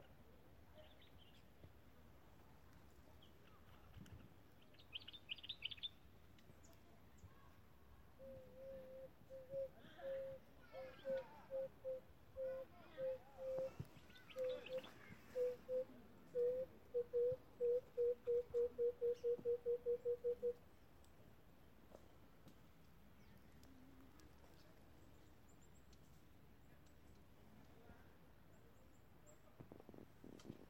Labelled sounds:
Emerald-spotted Wood Dove (Turtur chalcospilos)
- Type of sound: call